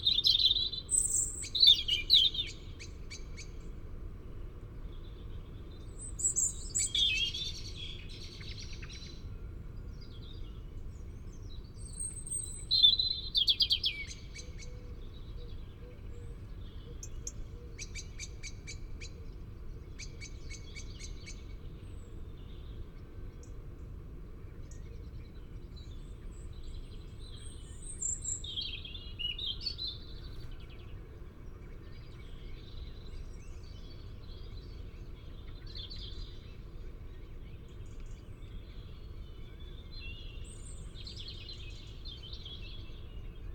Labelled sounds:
European Robin (Erithacus rubecula)
- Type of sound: song